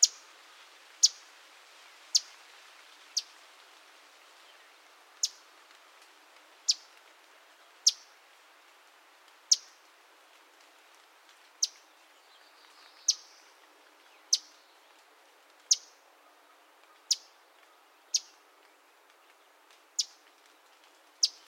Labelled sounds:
Chestnut-sided Warbler (Setophaga pensylvanica)
- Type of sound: alarm call